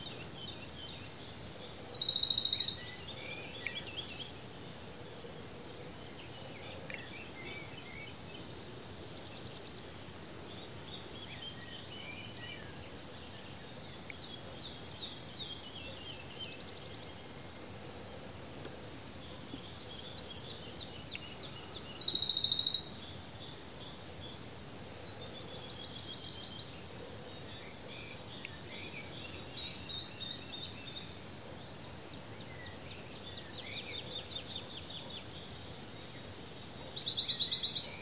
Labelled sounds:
Western Bonelli's Warbler (Phylloscopus bonelli)
- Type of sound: song
- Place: Cuenca Alta del Manzanares (near Soto del Real), Madrid, Comunidad de Madrid, Spain
- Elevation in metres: 1000
- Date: 2020-05-13 8:52